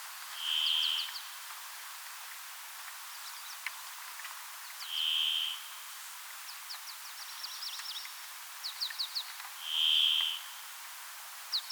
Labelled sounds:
Brambling (Fringilla montifringilla)
- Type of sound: call
- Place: Baikal Ringing Station, Tankhoy, Irkutsk, Russian Federation
- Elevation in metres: 440
- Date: 2018-06-09 08:29